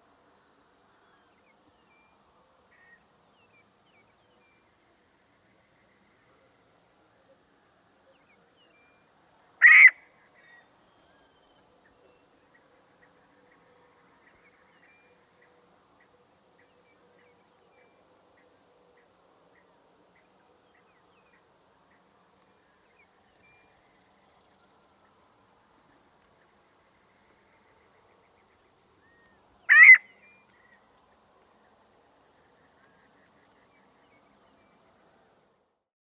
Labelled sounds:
Scaled Quail (Callipepla squamata)